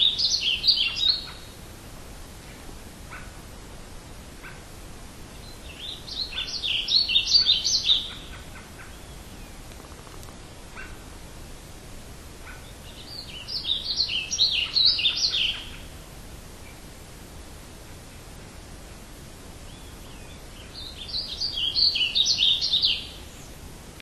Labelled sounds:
Warbling Vireo (Vireo gilvus)
- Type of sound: song